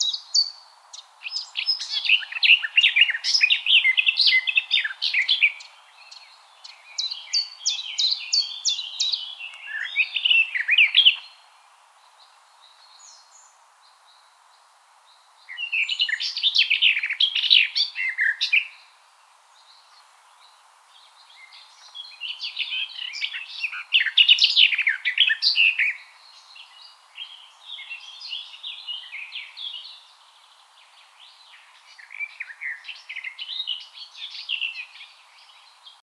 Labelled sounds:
Garden Warbler (Sylvia borin)
- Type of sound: song